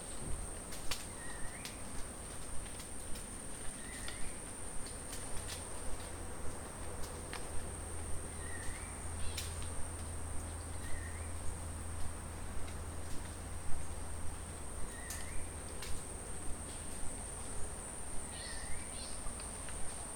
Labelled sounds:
Clay-colored Thrush (Turdus grayi)
- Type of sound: call